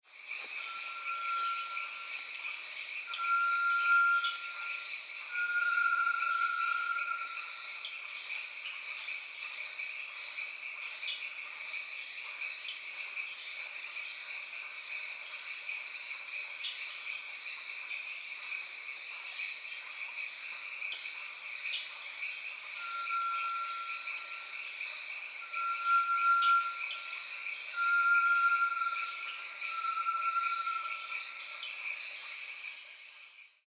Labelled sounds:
Great Tinamou (Tinamus major)
- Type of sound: song
- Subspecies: major
- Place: Mana, piste ONF Dardanelles, French Guiana
- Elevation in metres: 35
- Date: 2008-12-31
- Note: natural recording, at dusk